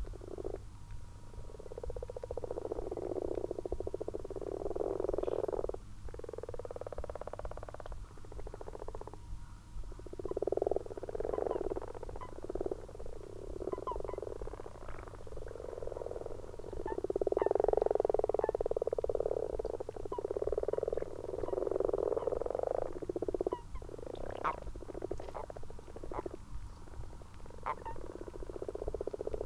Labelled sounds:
Common Frog (Rana temporaria)
- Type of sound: advertisement call